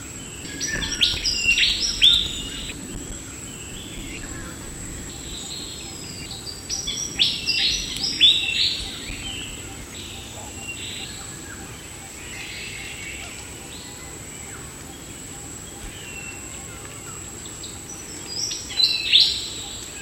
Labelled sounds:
Malaysian Pied Fantail (Rhipidura javanica)
- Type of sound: song
- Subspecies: longicauda
- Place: Kuala Selangor, Selangor, Malaysia
- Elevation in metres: 20
- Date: 2014-07-24 09:00